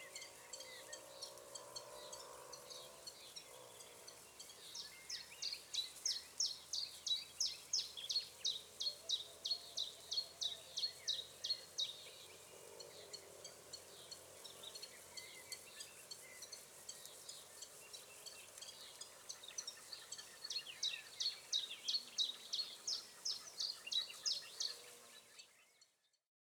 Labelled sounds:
Common Chiffchaff (Phylloscopus collybita)
- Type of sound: song